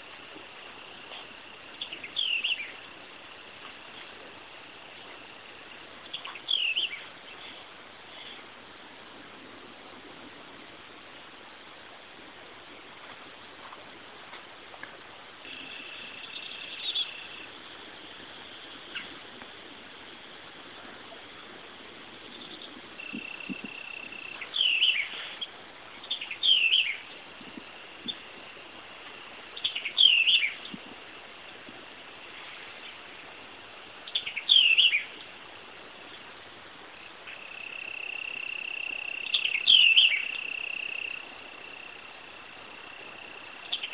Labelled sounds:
White-eyed Vireo (Vireo griseus)
- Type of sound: song